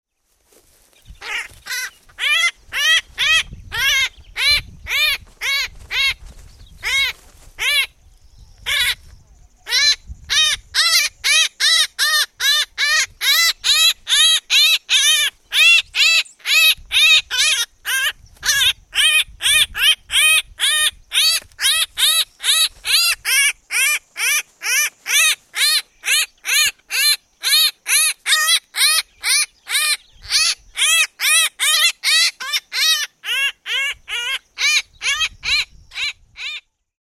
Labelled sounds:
Stresemann's Bushcrow (Zavattariornis stresemanni)
- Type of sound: call, distress call
- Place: Soda Plain, Ethiopia
- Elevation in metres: 1500
- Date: 2013-05-08 12:30